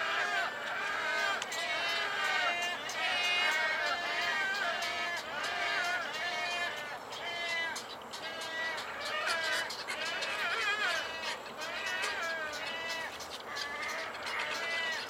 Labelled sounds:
Wood Stork (Mycteria americana)
- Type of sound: begging call